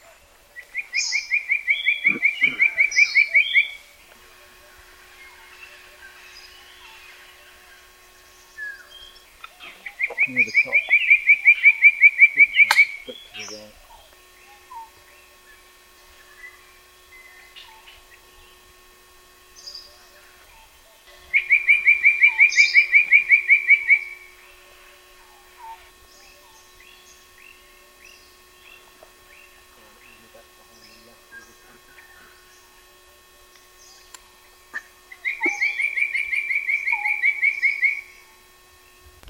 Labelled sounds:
Large Woodshrike (Tephrodornis virgatus)
- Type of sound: song
- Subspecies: mekongensis
- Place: Tmat Boey, Preah Vihear Province, Cambodia
- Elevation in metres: 70
- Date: 2015-02-08 10:00